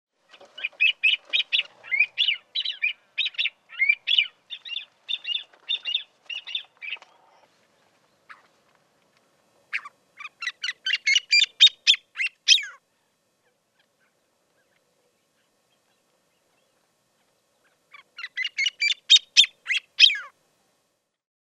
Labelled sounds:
Grey-winged Francolin (Scleroptila afra)
- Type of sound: call
- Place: West Coast NP, Langebaan, Western Cape, South Africa
- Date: 2017-09-24 17:00